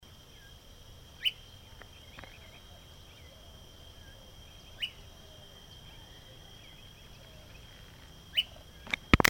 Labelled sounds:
Brown-crested Flycatcher (Myiarchus tyrannulus)
- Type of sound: call
- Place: El Tizatillo, near Tegucigalpa, Honduras
- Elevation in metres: 1300
- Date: 2016-04-12 09:30